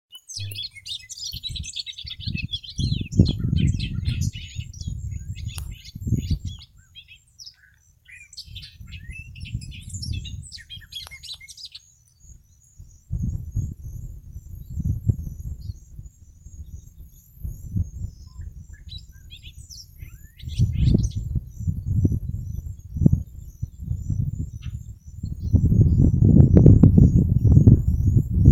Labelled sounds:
Bobolink (Dolichonyx oryzivorus)
- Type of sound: call, song, subsong
- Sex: male
- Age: adult
- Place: Airport Guillermo Leon Valencia (near Popayán), Popayán, Cauca, Colombia
- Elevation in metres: 1700
- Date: 2020-04-07 09:30
- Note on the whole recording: Bird observed at the airport while doing birdwatching